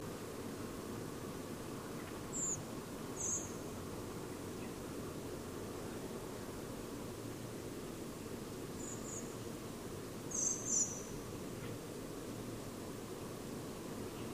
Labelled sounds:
Common Blackbird (Turdus merula)
- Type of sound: call, nocturnal flight call
- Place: Driel, Overbetuwe, Gelderland, Netherlands
- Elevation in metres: 10
- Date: 2017-11-08 23:30